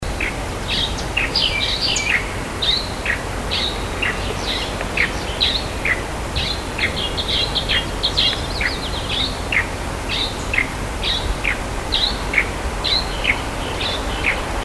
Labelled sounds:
San Cristobal Mockingbird (Mimus melanotis)
- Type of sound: song
- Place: Galápagos: San Cristobal: Cerro Tijereta, Ecuador
- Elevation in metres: 60
- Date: 2022-03-12 17:28